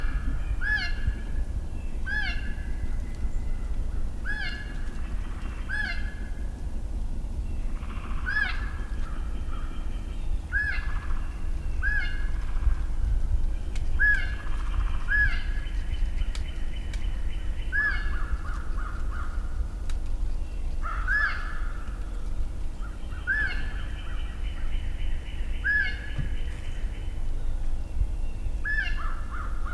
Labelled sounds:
Blue Jay (Cyanocitta cristata)
- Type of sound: Call
- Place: Michigan, Waterloo SRA, United States
- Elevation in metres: 250
- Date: 2008-03-14